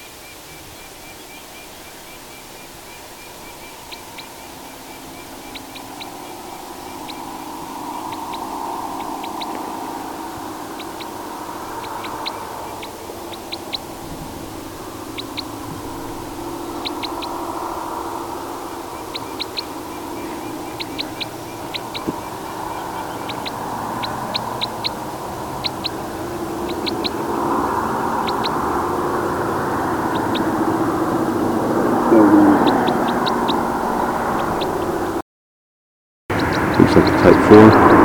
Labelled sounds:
Red Crossbill (Loxia curvirostra)
- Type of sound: flight call